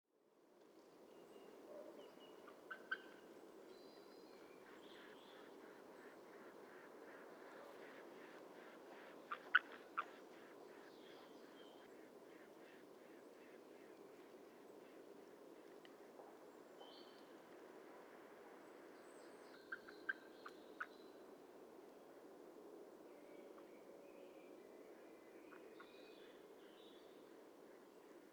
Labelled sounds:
White-tailed Eagle (Haliaeetus albicilla)
- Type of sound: alarm call
- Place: Västra Götalands län, Sweden
- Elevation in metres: 90
- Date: 2017-04-23 11:26